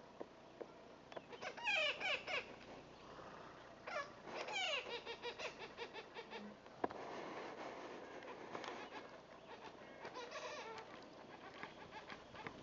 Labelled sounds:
Magellanic Woodpecker (Campephilus magellanicus)